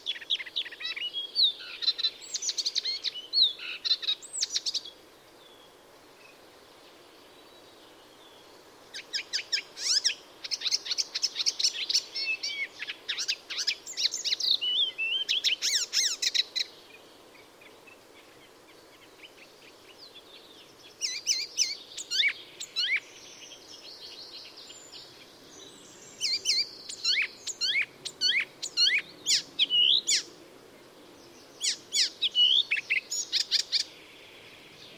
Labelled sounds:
Icterine Warbler (Hippolais icterina)
- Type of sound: song